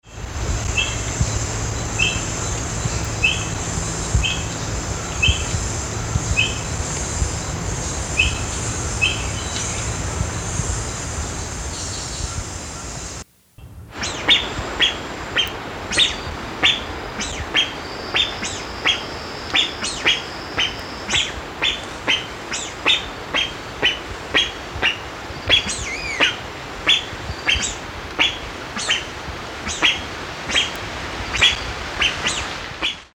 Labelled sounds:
Salvin's Curassow (Mitu salvini)
- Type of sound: alarm call, alarm calls
- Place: Orellana: 'Maxus' road km 37 (27 km SSE Pompeya), Ecuador
- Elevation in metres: 250
- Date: 1994-11-01 10:00